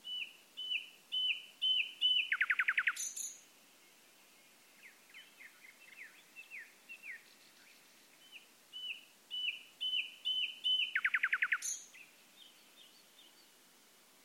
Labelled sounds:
Common Nightingale (Luscinia megarhynchos)
- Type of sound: song